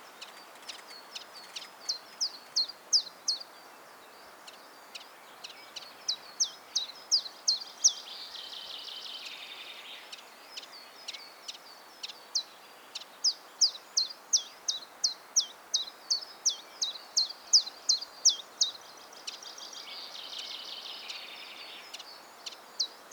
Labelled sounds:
Common Chiffchaff (Phylloscopus collybita)
- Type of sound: song